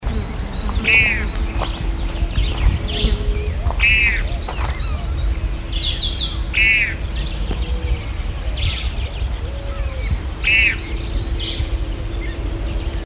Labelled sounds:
Suiriri Flycatcher (Suiriri suiriri)
- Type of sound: call
- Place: Santiago del Estero: Destacamento Aybal, PN Copo, Argentina
- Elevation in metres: 160
- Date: 2021-11-13 06:16